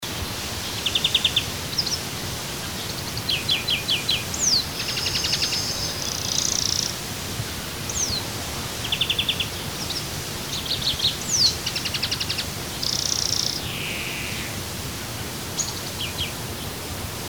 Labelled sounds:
European Greenfinch (Chloris chloris)
- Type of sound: song
- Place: Hennetved, Denmark
- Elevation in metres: 14
- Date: 1986-07-19
- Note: Tape ref. A_8-16